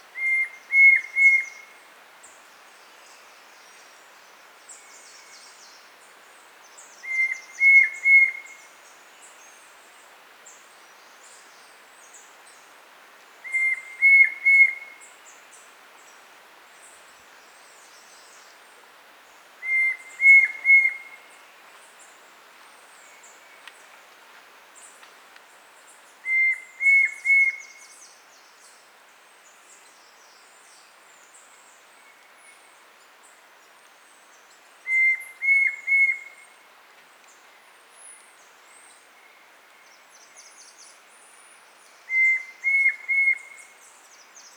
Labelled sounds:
White-bellied Antpitta (Grallaria hypoleuca)
- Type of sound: song